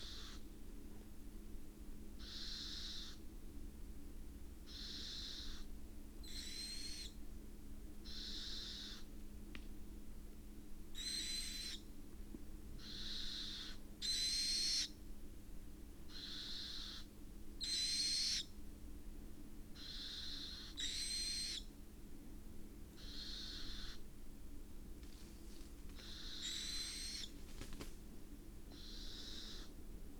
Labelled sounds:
Little Owl (Athene noctua)
- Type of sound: call
- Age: juvenile
- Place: Ryedale District (near Helperthorpe), North Yorkshire, England, United Kingdom
- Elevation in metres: 70
- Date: 2017-07-16 22:53
- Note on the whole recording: Little owl calls ... two fledglings ... not filtered ... parabolic ... background noise